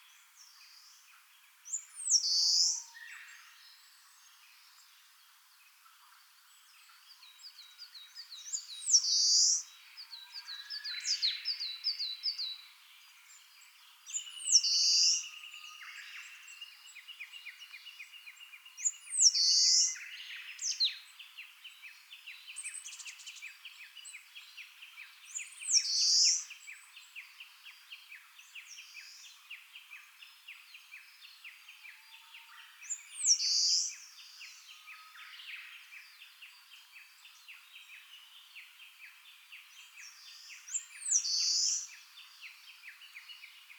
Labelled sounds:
Eastern Crowned Warbler (Phylloscopus coronatus)
- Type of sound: song